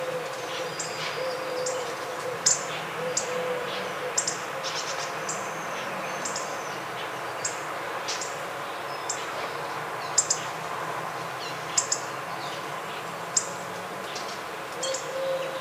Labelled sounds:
Hawfinch (Coccothraustes coccothraustes)
- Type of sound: call, flight call
- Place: Montpellier, Hérault, Occitanie, France
- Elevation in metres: 40
- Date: 2022-01-30 08:05